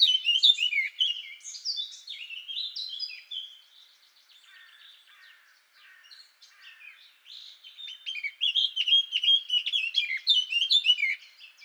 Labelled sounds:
Eurasian Blackcap (Sylvia atricapilla)